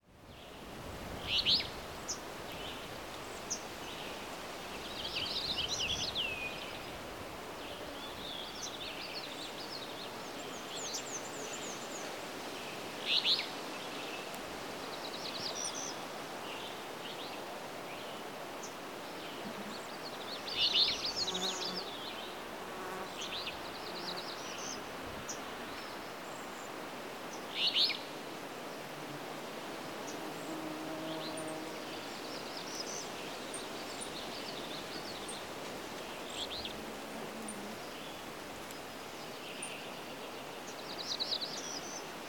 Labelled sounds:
Alder Flycatcher (Empidonax alnorum)
- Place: Line Lot Road S Part North End, Canada
- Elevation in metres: 30
- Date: 2020-06-12 10:04